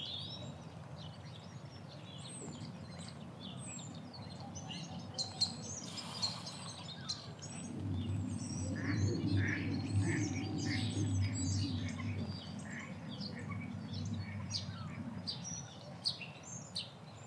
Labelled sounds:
Common Starling (Sturnus vulgaris)